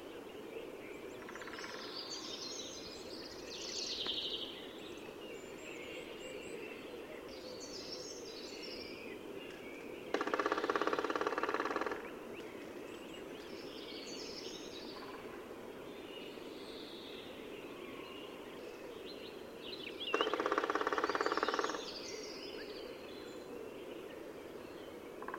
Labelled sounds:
Black Woodpecker (Dryocopus martius)